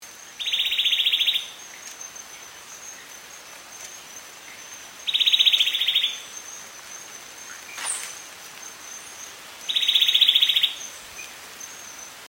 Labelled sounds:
Jamaican Vireo (Vireo modestus)
- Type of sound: song
- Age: adult
- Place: Ecclesdown Road, Portland Parish, Jamaica
- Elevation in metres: 300
- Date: 2024-02-10 10:00
- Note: About 5m away in rainforest